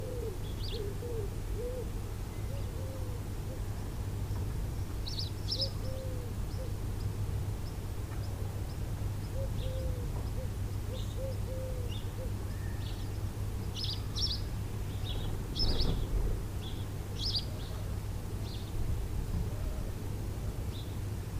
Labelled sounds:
House Sparrow (Passer domesticus)
- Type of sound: call
- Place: Roosendaal, Roosendaal, Noord-Brabant, Netherlands
- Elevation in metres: 10
- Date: 2020-09-02 09:27